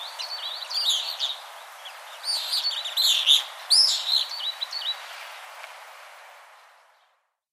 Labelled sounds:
Pallid Swift (Apus pallidus)
- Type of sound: flight call
- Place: Limassol, Cyprus
- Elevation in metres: 1700
- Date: 2016-04-06 13:00